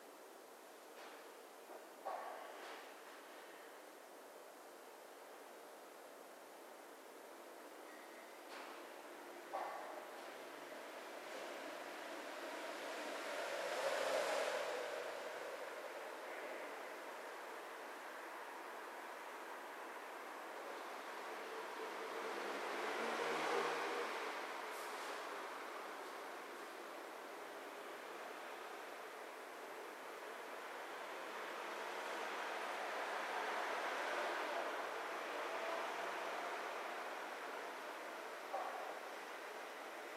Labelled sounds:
Hooded Crow (Corvus cornix)